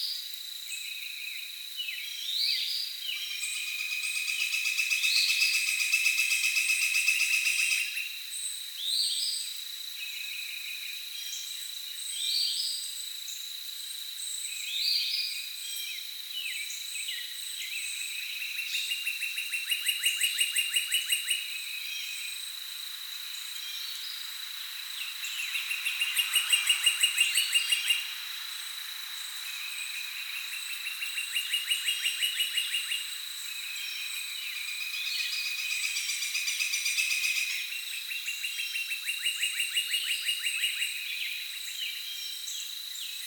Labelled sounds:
Northern Flicker (Colaptes auratus)
- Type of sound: call
- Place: Hendrix Habitat - Fairview, Williamson County, Tennessee, United States
- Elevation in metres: 260
- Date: 2020-06-11 06:30
- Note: Autorecorded (unattended) using AudioMoth. Trying to identify maybe two birds -- one at 17, 25, 29, and 37 seconds. The other at 3 and 35 seconds